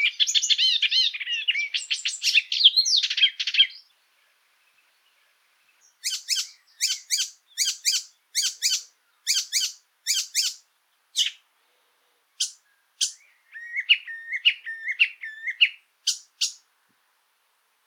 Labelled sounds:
Icterine Warbler (Hippolais icterina)
- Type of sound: song